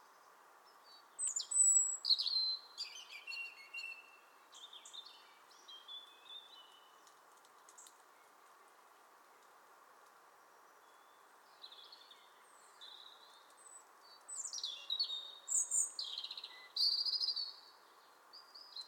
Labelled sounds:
European Robin (Erithacus rubecula)
- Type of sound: song